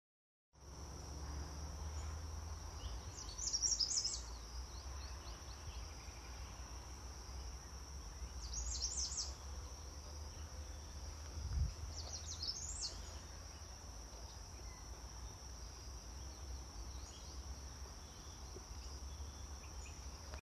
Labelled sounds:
American Redstart (Setophaga ruticilla)
- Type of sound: song
- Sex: female
- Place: Cihuatlán, Jalisco, Mexico
- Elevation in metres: 10
- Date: 2020-04-30 09:30